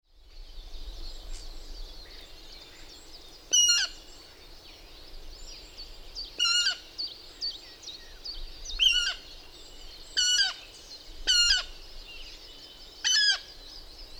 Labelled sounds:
Water Rail (Rallus aquaticus)
- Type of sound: call
- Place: Gmina Iłowo-Osada (near Iłowo-Osada), działdowski, warmińsko-mazurskie, Poland
- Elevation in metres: 140
- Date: 2017-04-08 10:00